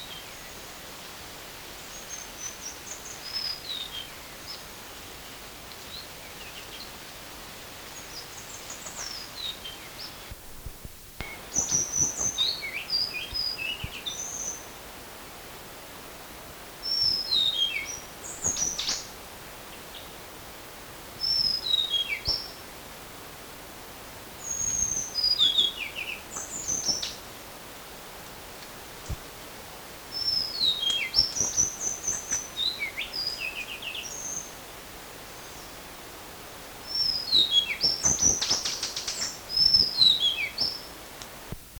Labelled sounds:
Madagascar Magpie-Robin (Copsychus albospecularis)
- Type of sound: song
- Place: Ranomafana National Park, Madagascar
- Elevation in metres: 950
- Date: 1993-10-19
- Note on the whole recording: Previously published on AVoCet as AV10317. Certainty: 100%. ID determined by: not specifically indicated; recordist normally sees birds recorded and indicates if any question; familiar. GPS: Google Earth. Habitat: primary forest